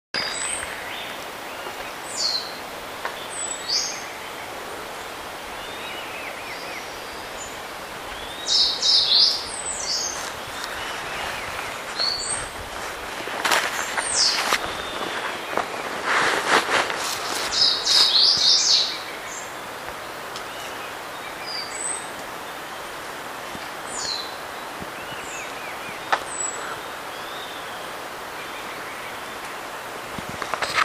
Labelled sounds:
Grey-browed Brushfinch (Arremon assimilis)
- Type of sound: song
- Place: Baños de Agua Santa, Cantón Baños, Tungurahua, Ecuador
- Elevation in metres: 2733
- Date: 2016-04-27 6:30
- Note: 4/27 6:30am Cabin Level